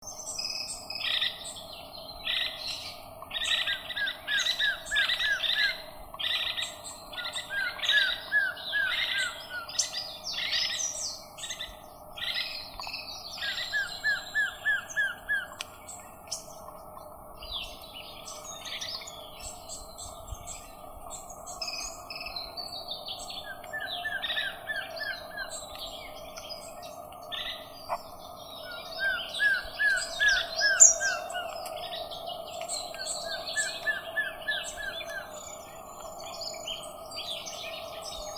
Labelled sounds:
White-bearded Antshrike (Biatas nigropectus)
- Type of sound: song
- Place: Monte Alegre, Telêmaco Borba, Paraná, Brazil
- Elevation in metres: 850
- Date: 2013-07-21 06:30
- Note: FCF0885 - Fonoteca Casa da Floresta